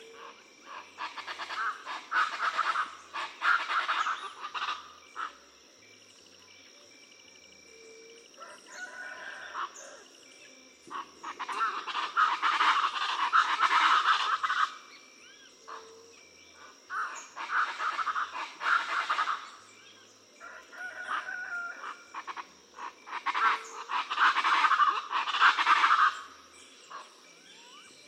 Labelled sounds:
Colombian Chachalaca (Ortalis columbiana)
- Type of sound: call
- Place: Reinita Cielo Azul ProAves Reserve, Santander, Colombia
- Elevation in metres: 1400
- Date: 2016-12-25 09:30